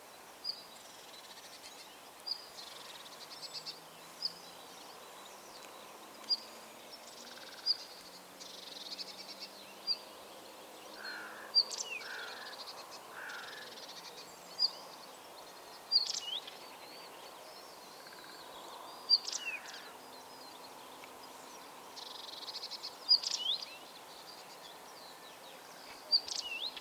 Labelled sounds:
Northern Wheatear (Oenanthe oenanthe)
- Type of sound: alarm call, song
- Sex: male
- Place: Hov, Uppsala län, Sweden
- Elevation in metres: 30
- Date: 2021-05-09 07:04
- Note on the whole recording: No breading place, it’s migration area. I even see day migration through this area when they heading north. Typically they then take place for some seconds in the top of some bigger birches before they fly further northwards